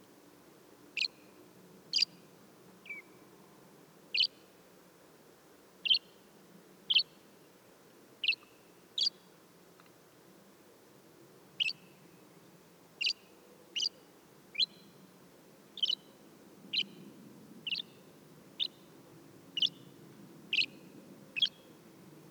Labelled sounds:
Great Grey Shrike (Lanius excubitor)